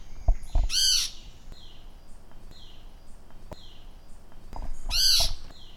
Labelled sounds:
Chestnut-backed Antbird (Poliocrania exsul)
- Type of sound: call
- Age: adult
- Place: Milpe Bird Sanctuary MCF., Ecuador
- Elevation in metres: 1200
- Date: 2022-08-03 08:30